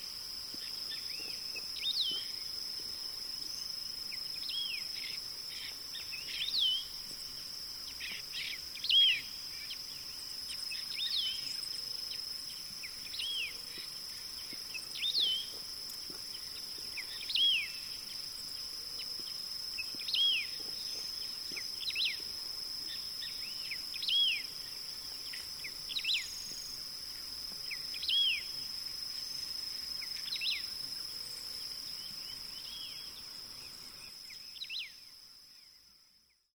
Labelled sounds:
Wedge-tailed Grass Finch (Emberizoides herbicola)